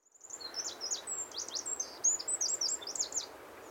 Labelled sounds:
Eurasian Wren (Troglodytes troglodytes)
- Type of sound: song
- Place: Besh Barmag, Azerbaijan
- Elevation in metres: -10
- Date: 2018-11-02 14:00